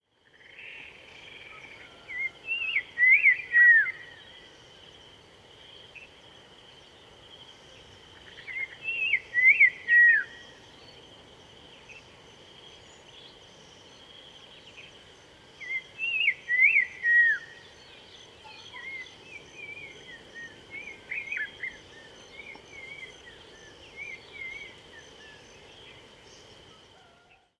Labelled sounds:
Black-crowned Tchagra (Tchagra senegalus)
- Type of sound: song
- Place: Uthswayelo Lodge/Amangwane Camp, Kosi Bay, South Africa
- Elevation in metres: 60
- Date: 2017-03-12 06:41
- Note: Kosi Bay near Utshwayelo Lodge